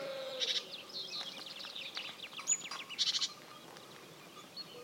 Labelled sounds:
Great Tit (Parus major)
- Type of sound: call
- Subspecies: mallorcae
- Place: Cuber, Mallorca, Spain
- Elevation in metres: 750
- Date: 2017-06-21 07:30